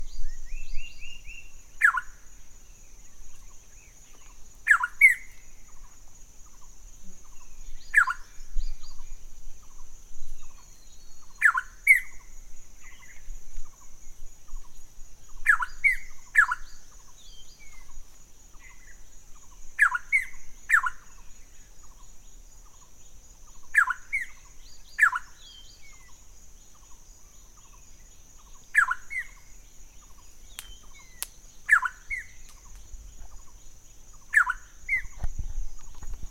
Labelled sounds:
Spot-breasted Scimitar Babbler (Erythrogenys mcclellandi)
- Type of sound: call, song
- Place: JIA grass land, Roing, India
- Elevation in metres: 150
- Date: 2018-04-26 05:30